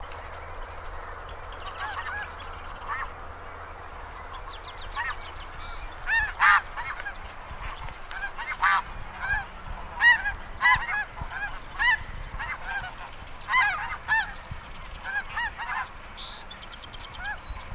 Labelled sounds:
Snow Goose (Anser caerulescens)
- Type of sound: call
- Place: Salton Sea, CA, United States
- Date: 2007-02-14 07:35
- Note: ID certainty 100%. (Archiv. tape 500 side A track 32 seq. C)